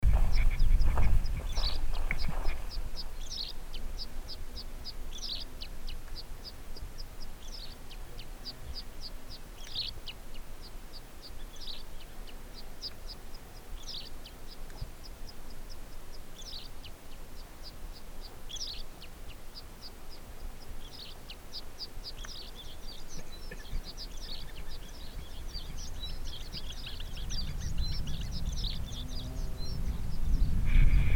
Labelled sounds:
Blyth's Pipit (Anthus godlewskii)
- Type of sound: song
- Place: Bayandalai, Umnugovi, Mongolia
- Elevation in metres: 2100
- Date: 2016-05-31 17:00